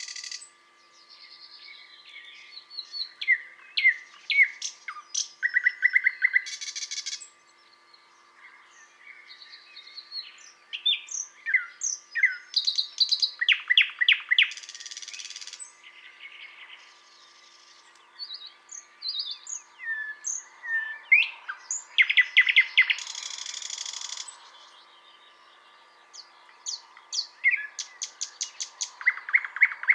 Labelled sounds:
Thrush Nightingale (Luscinia luscinia)